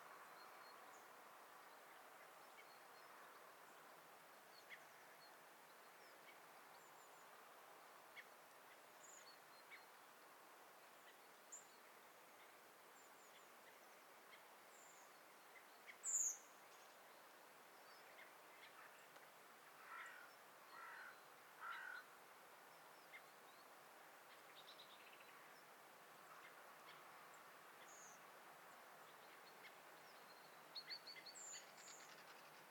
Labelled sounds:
Mistle Thrush (Turdus viscivorus)